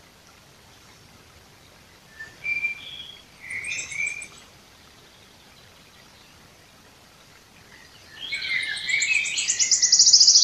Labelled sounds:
Wood Warbler (Phylloscopus sibilatrix)
- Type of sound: song